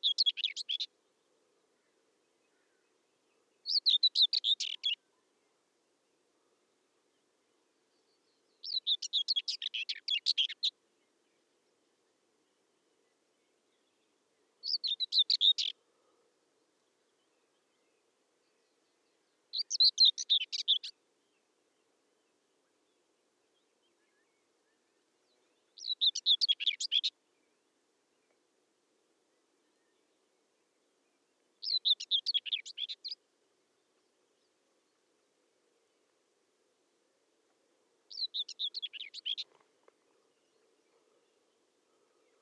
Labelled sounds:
Common Whitethroat (Curruca communis)